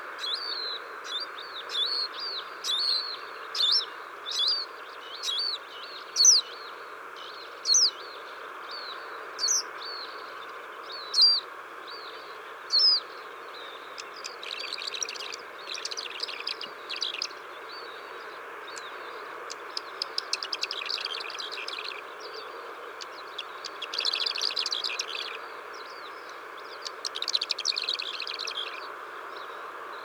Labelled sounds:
Mediterranean Short-toed Lark (Alaudala rufescens)
- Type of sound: song